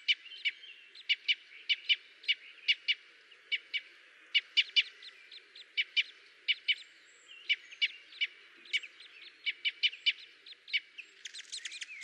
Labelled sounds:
Red Crossbill (Loxia curvirostra)